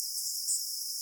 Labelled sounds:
Indigo Bunting (Passerina cyanea)
- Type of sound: call, seet
- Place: Ernest Oros Nature Preserve, Avenel, New Jersey, United States
- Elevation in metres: 0
- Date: 2021-10-07 07:00